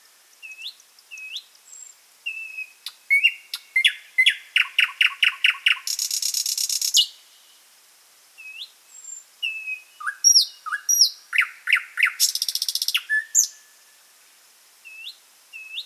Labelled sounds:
Thrush Nightingale (Luscinia luscinia)
- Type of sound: song
- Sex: male
- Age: adult
- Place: Zvidziena, Ošupe Parish, Madona Municipality, Latvia
- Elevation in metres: 90
- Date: 2021-05-29 03:30
- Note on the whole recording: In the riverside